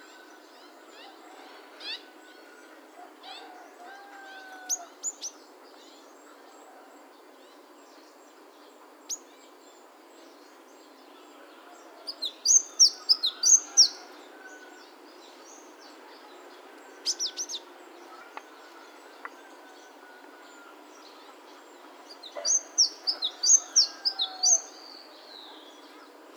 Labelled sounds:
Flame-breasted Sunbird (Cinnyris solaris)
- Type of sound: song